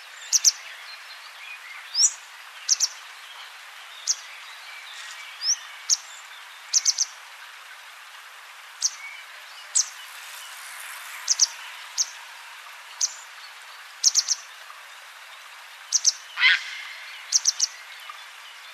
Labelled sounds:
Grey Wagtail (Motacilla cinerea)